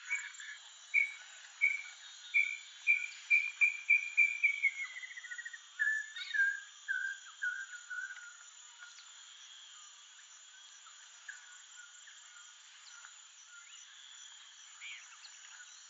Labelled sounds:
Small-billed Tinamou (Crypturellus parvirostris)
- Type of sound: song
- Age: adult
- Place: Pampa de San Lorenzo, Riberalta, Beni, Bolivia
- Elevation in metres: 160
- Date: 2023-10-19 06:38
- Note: not seen; not sure if I got the first note